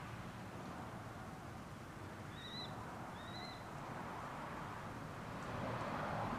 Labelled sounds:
Little Grebe (Tachybaptus ruficollis)
- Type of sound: nocturnal flight call
- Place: Great Britain (near Broughton), Flintshire, Wales, United Kingdom
- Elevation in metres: 30
- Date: 2021-09-17 01:00